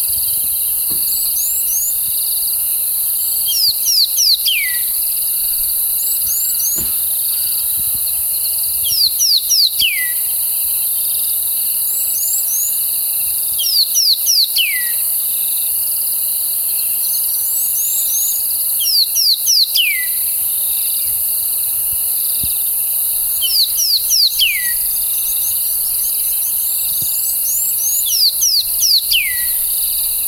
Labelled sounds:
Rattling Cisticola (Cisticola chiniana)
- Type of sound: call